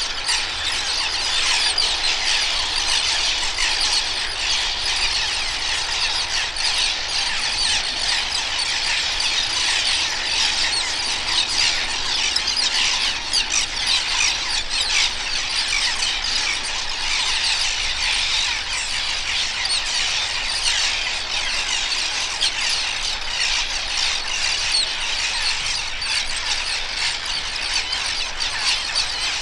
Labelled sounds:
White-fronted Tern (Sterna striata)
- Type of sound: call